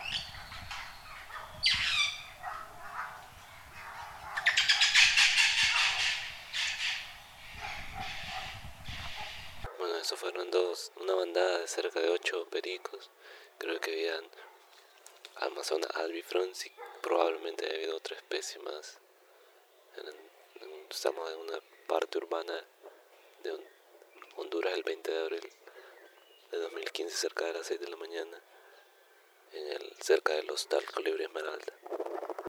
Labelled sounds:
White-fronted Amazon (Amazona albifrons)
- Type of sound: call